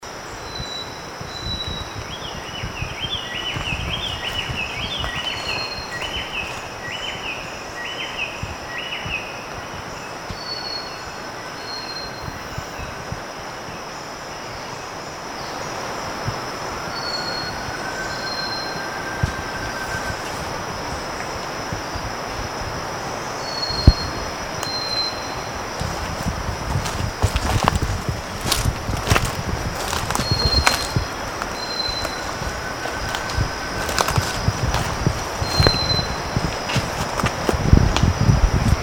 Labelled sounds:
Southern Nightingale-Wren (Microcerculus marginatus)
- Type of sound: song
- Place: Reserva el Copal, Taus, Jimenez, Cartago, Costa Rica
- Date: 2010-07-18 6:11